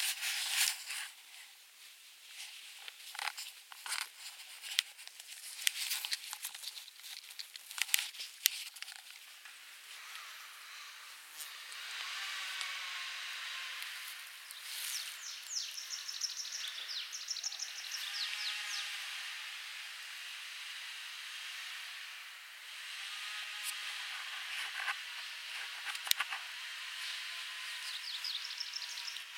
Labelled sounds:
Tree Pipit (Anthus trivialis)